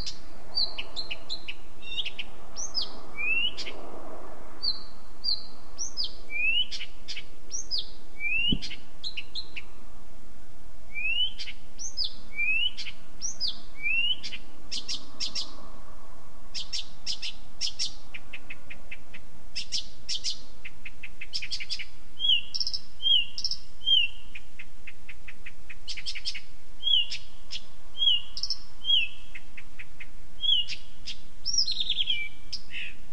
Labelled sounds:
Blyth's Reed Warbler (Acrocephalus dumetorum)
- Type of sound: song